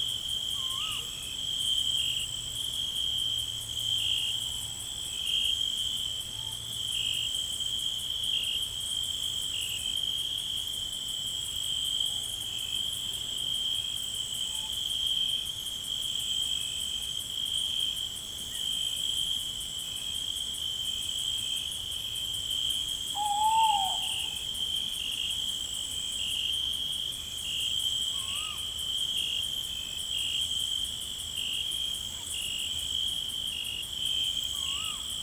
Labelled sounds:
Tawny Owl (Strix aluco)